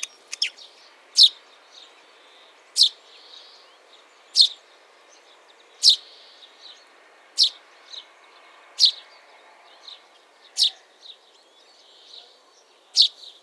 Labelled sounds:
Eurasian Tree Sparrow (Passer montanus)